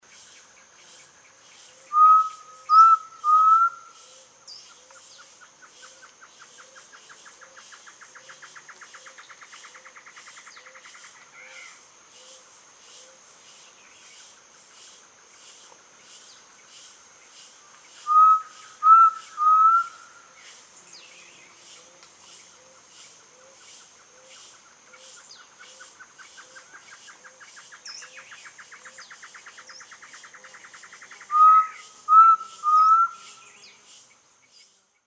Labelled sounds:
Undulated Tinamou (Crypturellus undulatus)
- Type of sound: song
- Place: Nova Roma, Goiás State, Brazil
- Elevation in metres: 1100
- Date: 2002-02-07 09:17
- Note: Road from Nova Roma to Iaciara. Semi-deciduous forest and farmland. In undergrowth beside a pond